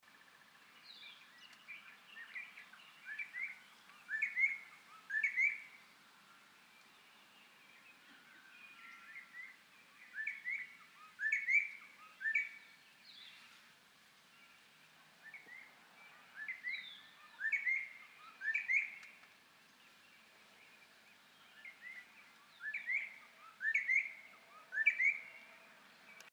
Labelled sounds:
White-browed Robin-Chat (Cossypha heuglini)
- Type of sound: song
- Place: Bulawayo, Bulawayo, Bulawayo Province, Zimbabwe
- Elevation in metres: 1400
- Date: 2019-10-19 06:30